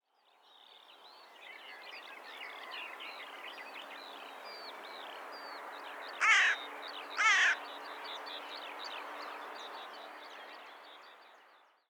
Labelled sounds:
Hooded Crow (Corvus cornix)
- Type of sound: flight call
- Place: Gmina Kamienna Góra (near Janiszów), kamiennogórski, Dolnośląskie, Poland
- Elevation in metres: 480
- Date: 2021-06-04 05:35